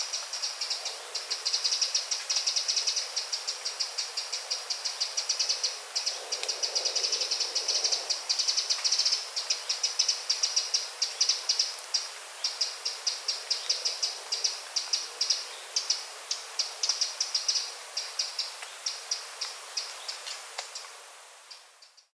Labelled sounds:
Eurasian Wren (Troglodytes troglodytes)
- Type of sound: alarm call